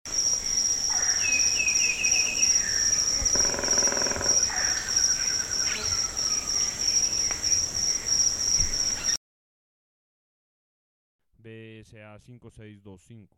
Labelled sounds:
Black-capped Becard (Pachyramphus marginatus)
- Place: PNN Chiribiquete, cunaré- Amú, Colombia
- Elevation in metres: 350
- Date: 2001-01-02